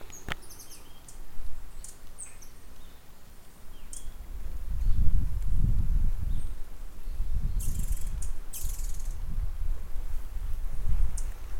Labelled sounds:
Mangrove Hummingbird (Amazilia boucardi)
- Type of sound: song
- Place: Playa Sandalos Osa Peninsula, Costa Rica
- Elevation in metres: 1
- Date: 2020-03-07 09:00